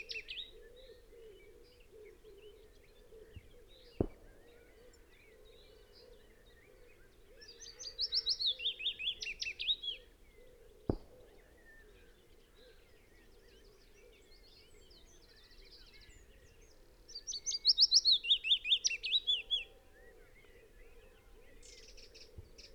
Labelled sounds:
Willow Warbler (Phylloscopus trochilus)
- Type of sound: song